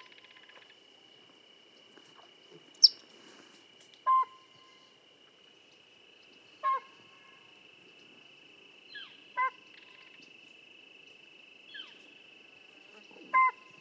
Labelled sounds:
Pied-billed Grebe (Podilymbus podiceps)